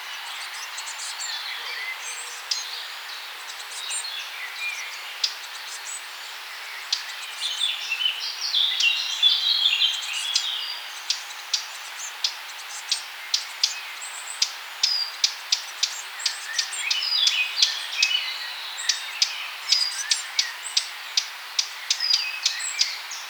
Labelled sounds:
Coal Tit (Periparus ater)